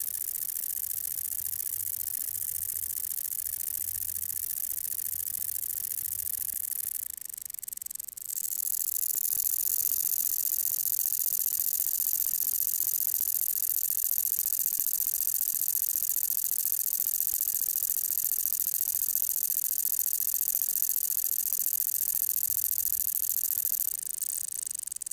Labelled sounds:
Long-winged Conehead (Conocephalus fuscus)